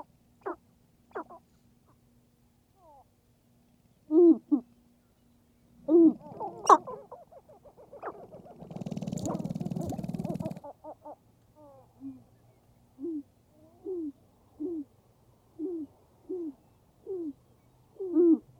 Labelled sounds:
Sharp-tailed Grouse (Tympanuchus phasianellus)
- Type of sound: song